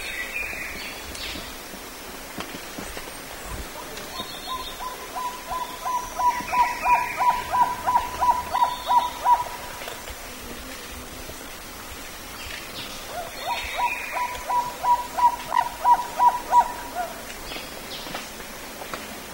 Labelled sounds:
Black-tailed Trogon (Trogon melanurus)
- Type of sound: song